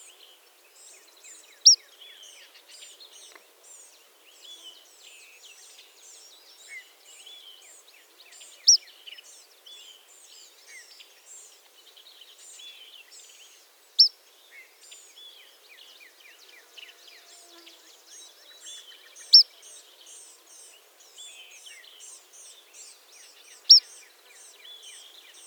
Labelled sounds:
Vermilion Flycatcher (Pyrocephalus obscurus)
- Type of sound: call